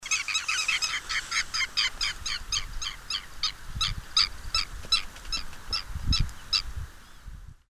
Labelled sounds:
Andean Lapwing (Vanellus resplendens)
- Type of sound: Song
- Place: Abra Malaga (Polylepis woodland), Peru
- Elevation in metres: 4000
- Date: 2011-11-12 12:00